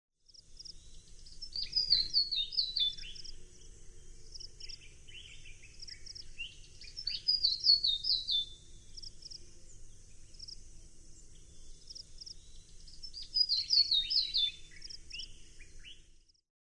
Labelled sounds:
Green Crombec (Sylvietta virens)
- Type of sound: song
- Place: Nyamibe Forest (Bonkro), Ghana
- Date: 2022-03-21 07:00